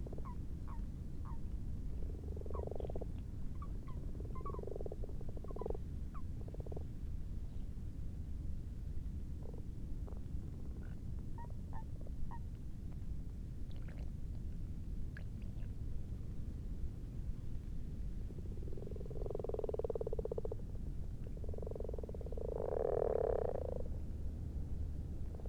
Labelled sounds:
Common Frog (Rana temporaria)
- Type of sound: advertisement call